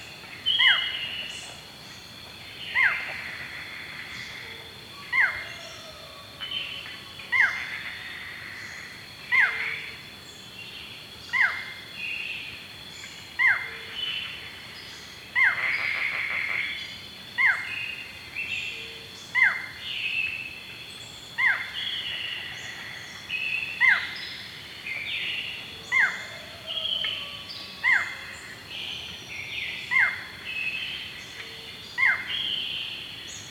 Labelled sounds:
Barred Forest Falcon (Micrastur ruficollis)
- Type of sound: song